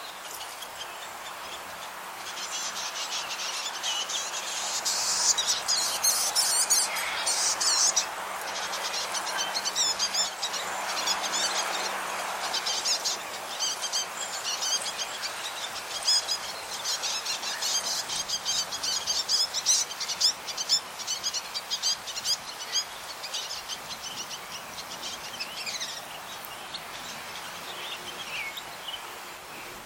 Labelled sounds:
Brown-headed Nuthatch (Sitta pusilla)
- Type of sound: begging call, call
- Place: Louisville Point Park, Louisville, Blount County, Tennessee, United States
- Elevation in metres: 260
- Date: 2014-05-21 18:00